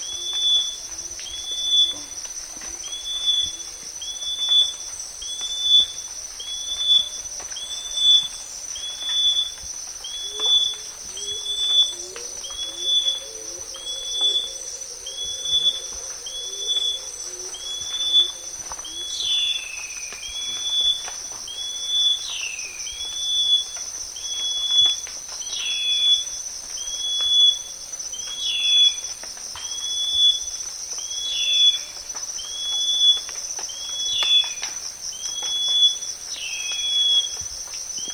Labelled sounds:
Black-headed Tailorbird (Orthotomus nigriceps)
- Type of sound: song